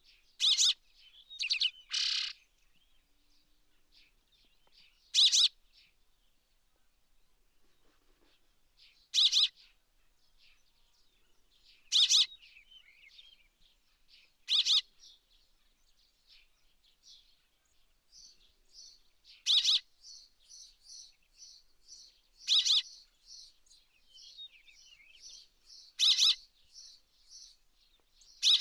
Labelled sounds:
Rock Sparrow (Petronia petronia)
- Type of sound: song